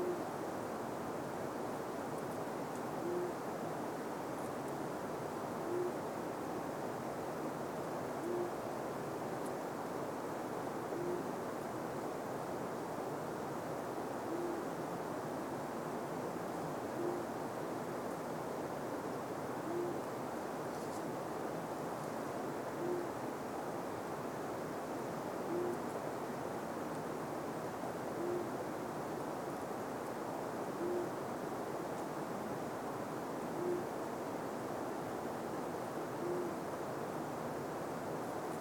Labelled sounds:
Long-eared Owl (Asio otus)
- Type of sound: song